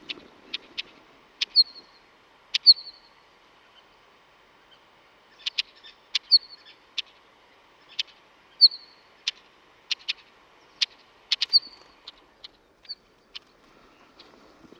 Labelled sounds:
Northern Wheatear (Oenanthe oenanthe)
- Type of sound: call, flight call
- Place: Sääre, Saaremaa Parish, Saare maakond, Estonia
- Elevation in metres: 0
- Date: 2020-07-10 06:00